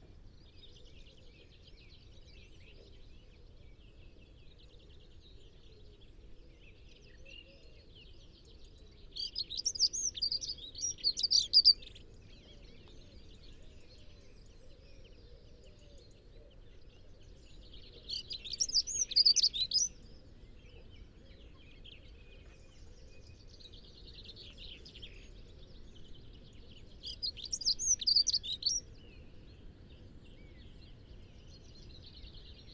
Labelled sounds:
Dunnock (Prunella modularis)
- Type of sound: song